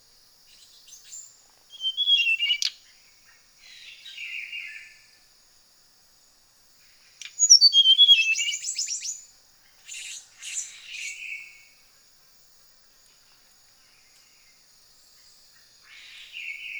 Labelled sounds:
Banggai Jungle Flycatcher (Cyornis pelingensis)
- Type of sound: song